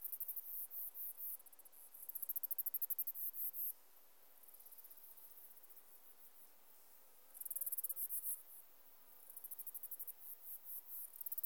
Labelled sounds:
Neocallicrania selligera
- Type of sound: calling song